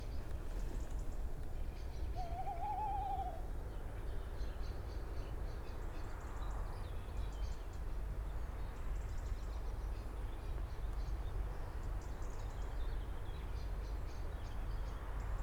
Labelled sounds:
Tawny Owl (Strix aluco)
- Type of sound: call
- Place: Ryedale District (near Helperthorpe), North Yorkshire, England, United Kingdom
- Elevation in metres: 80
- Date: 2016-01-19 07:32
- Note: Tawny owl territorial call ... not filtered ... parabolic ... traffic noise